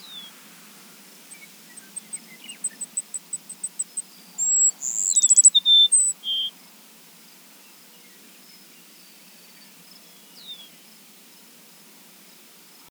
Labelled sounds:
Cassin's Sparrow (Peucaea cassinii)